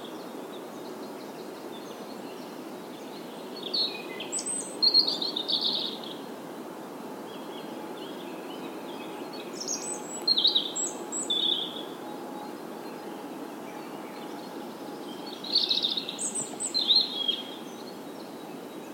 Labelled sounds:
European Robin (Erithacus rubecula)
- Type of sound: song